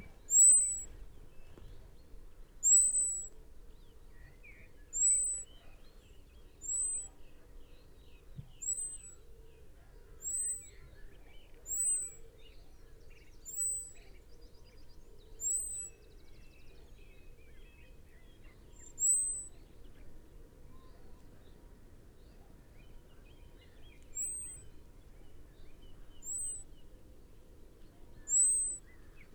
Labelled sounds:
Common Blackbird (Turdus merula)
- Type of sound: call, wing beats
- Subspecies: merula
- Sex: male
- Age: adult
- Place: Ryedale District (near Helperthorpe), North Yorkshire, England, United Kingdom
- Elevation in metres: 80
- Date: 2023-04-02 06:37